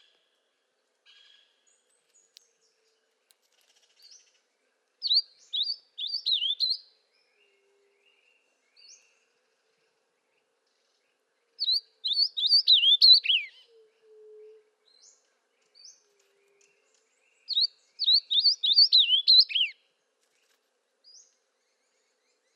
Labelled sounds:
Red-breasted Chat (Granatellus venustus)